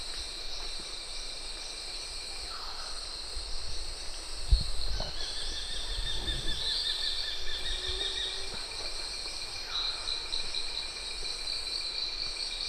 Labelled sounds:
Bat Falcon (Falco rufigularis)
- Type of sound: call